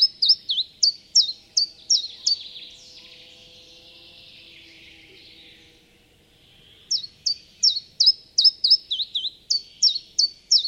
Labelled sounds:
Common Chiffchaff (Phylloscopus collybita)
- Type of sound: song